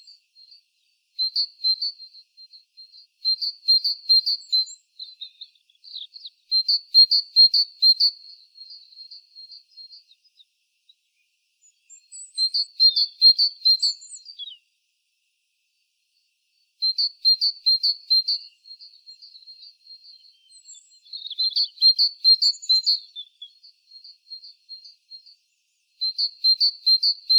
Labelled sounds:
Great Tit (Parus major)
- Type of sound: song